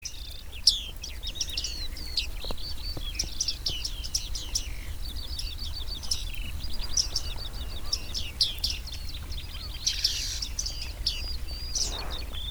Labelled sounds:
Bearded Reedling (Panurus biarmicus)
- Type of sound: call, song
- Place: Apanasenkovskiy rayon, Stavropolskiy kray, Russian Federation
- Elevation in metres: 10
- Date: 2017-04-14 06:30